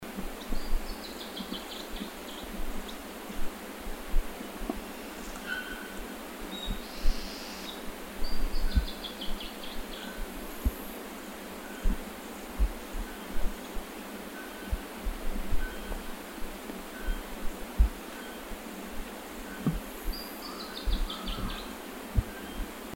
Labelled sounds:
Bertoni's Antbird (Drymophila rubricollis)
- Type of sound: song
- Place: APA Capivari Monos, São Paulo, SP, Brazil
- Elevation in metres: 700
- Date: 2010-09-20 07:00
- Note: FNJV 30273